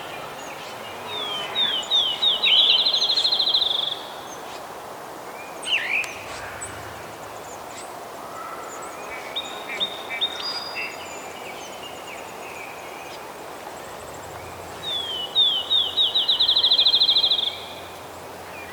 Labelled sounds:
Field Sparrow (Spizella pusilla)
- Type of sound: song
- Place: Oak Openings Metropark, Ohio, United States
- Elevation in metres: 200
- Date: 2018-05-07 14:25
- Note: Natural vocalization from wet grassy field